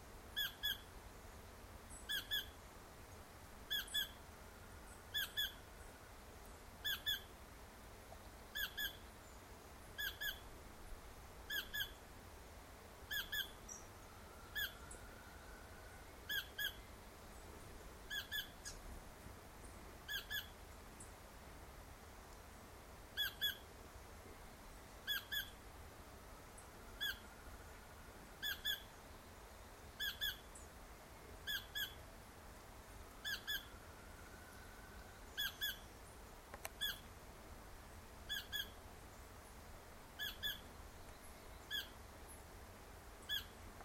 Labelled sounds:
Mouse-colored Tapaculo (Scytalopus speluncae)
- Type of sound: call